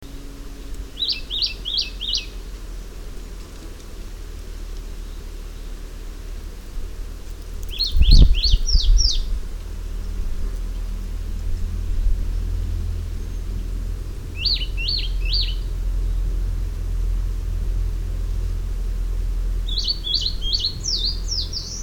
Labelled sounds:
Eastern Crowned Warbler (Phylloscopus coronatus)
- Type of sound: song
- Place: Xialongmen National Forest Reserve, Beijing, China